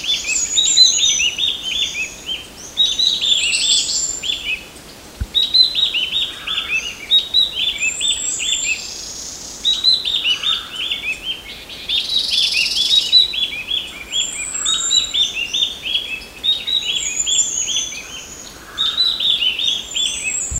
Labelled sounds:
Mountain Wren-Babbler (Gypsophila crassa)
- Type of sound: song